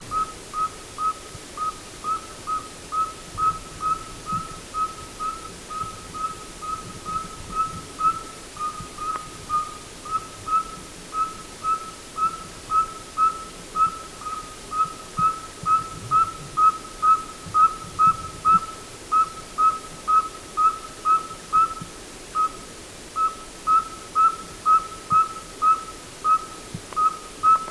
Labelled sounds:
Northern Saw-whet Owl (Aegolius acadicus)
- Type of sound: song
- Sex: male
- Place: Buckhorn Campground, San Gabriel Mountains, Los Angeles County, California, United States
- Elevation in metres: 2000
- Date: 2017-06-07 01:00
- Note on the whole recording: Recorded on a north-facing slope with an open forest of Jeffrey pine, sugar pine, white fir, and incense cedar. There are also white alders and canyon live oaks in the area. The bird was perched in a Jeffrey pine at a range of about 30-40 meters. Equipment: Sony PCM-M10 recorder, Sennheiser ME62 microphone, and a Telinga 22 inch parabola. Edits to the file: normalized to -3 dB